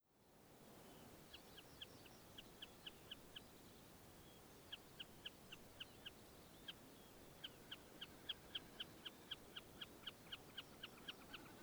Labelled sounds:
Common Snipe (Gallinago gallinago)
- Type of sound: drumming
- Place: Inishbofin, Galway, County Galway, Ireland
- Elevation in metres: 10
- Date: 2019-05-22 08:00
- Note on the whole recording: Common Snipe calling in the vicinity of a perched male Cuckoo. The Common Snipe sounds consist mainly of 'whickering' rather than drumming. Actual drumming is not that loud but occurs for around two seconds after the eighth, eleventh and twentieth seconds. The Cuckoo was calling from the same perch for around three hours. As well as its main call, it also uttered short, staccato calls that could be likened to a cough or a sneeze. To my ears, the call is somewhat reminiscent of certain gamebird vocalisations, especially grouse. Occasionally, the call is repeated in a short series (0:56), suggestive of a Willow Grouse bursting into flight. Single utterances can be heard at 0:15, 0:21, 0:25, 0:28 and, after 'cuc-koo' calls, calling, at 0:50, 0:53. I was not present to observe the scene - but it sounds as though the Cuckoo may have uttered its staccato notes in response to the presence of the Common Snipe - because it was piqued by the proximity of the Common Snipe's overhead drumming?